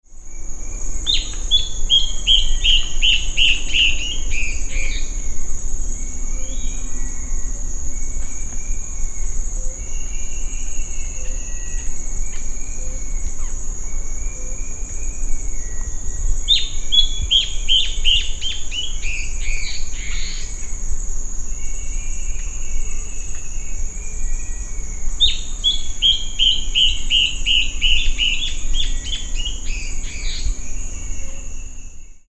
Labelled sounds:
Yellow-browed Antbird (Hypocnemis hypoxantha)
- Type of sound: song
- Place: Allpahuayo-Mishana Reserve, Loreto, Peru
- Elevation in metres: 120
- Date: 2008-12-23 7:25
- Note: Pair after playback